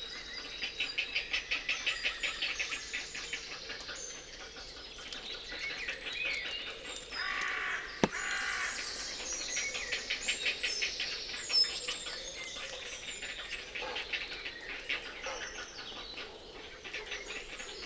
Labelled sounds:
Grey Heron (Ardea cinerea)